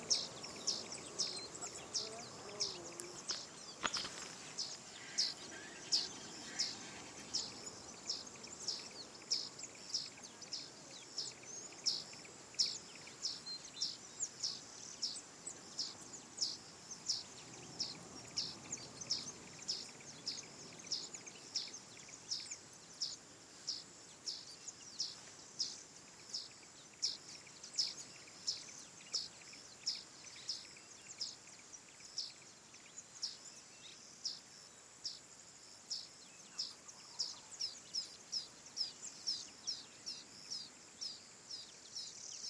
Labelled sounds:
Cardinal Quelea (Quelea cardinalis)
- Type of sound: song
- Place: Nairobi, Nairobi, Kenya
- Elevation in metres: 1600
- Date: 2015-05-31 16:30
- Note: 10 individuals seen over 5 hours driving in Nairobi National Park